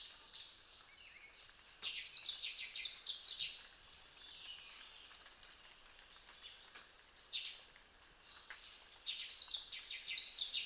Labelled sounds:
Ochre-breasted Tanager (Chlorothraupis stolzmanni)
- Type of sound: song
- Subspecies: stolzmanni
- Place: Un Poco del Choco, Pichincha, Ecuador
- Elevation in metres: 1700
- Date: 2019-08-23 06:30